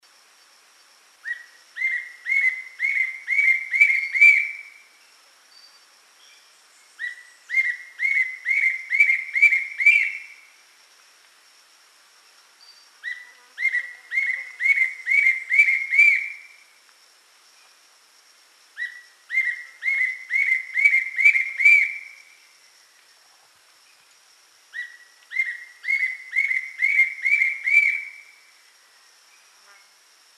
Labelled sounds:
Bright-rumped Attila (Attila spadiceus)
- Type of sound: song
- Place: Estação Ecológica de Murici, Murici, Alagoas, Brazil
- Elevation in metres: 580
- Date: 2007-12-10 7:40
- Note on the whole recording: DCB 599-11